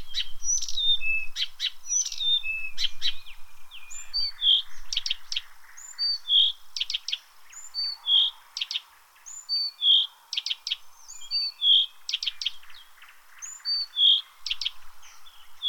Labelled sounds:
Blyth's Reed Warbler (Acrocephalus dumetorum)